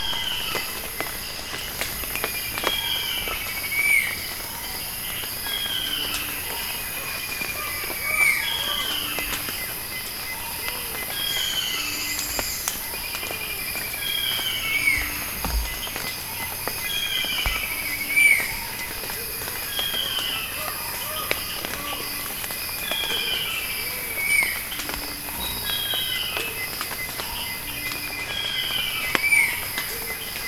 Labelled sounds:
Spot-winged Antshrike (Pygiptila stellaris)
- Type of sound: song
- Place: CICRA, Madre de Dios, PE, Peru
- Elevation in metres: 350
- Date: 2006-08-29 05:42
- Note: track T1045. Habitat: Secondary, disturbed riverine forest. Perch height: 20m. Distance to observer: 4m. Id-ed by: Voice. Sex of main vocalizer: ?. Number vocalizing: 1